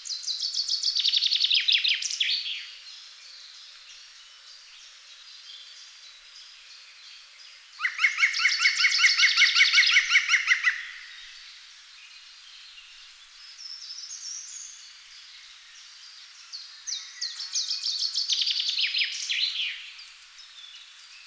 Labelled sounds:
European Green Woodpecker (Picus viridis)
- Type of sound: song